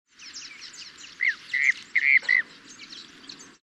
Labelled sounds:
Blue-cheeked Bee-eater (Merops persicus)
- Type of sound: call
- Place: Zaagkuildrift road to Kgomo-Kgomo, Gauteng, South Africa
- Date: 2013-02-02 11:00
- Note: Small group perched in the distance on scrub in the middle of a reed bed